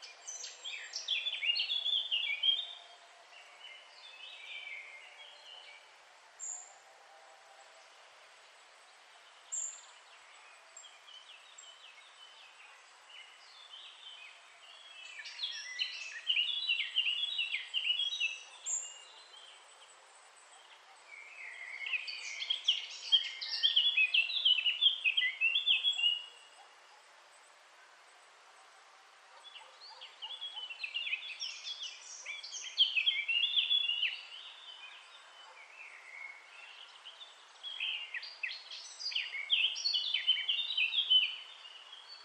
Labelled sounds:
Eurasian Blackcap (Sylvia atricapilla)
- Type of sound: song